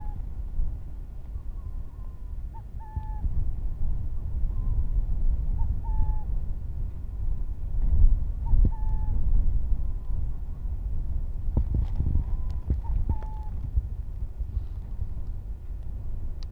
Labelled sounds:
Burrowing Owl (Athene cunicularia)
- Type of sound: call, Coo coo call
- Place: Ridgecrest, Kern County, California, United States
- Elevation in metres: 700
- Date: 2023-03-31 21:30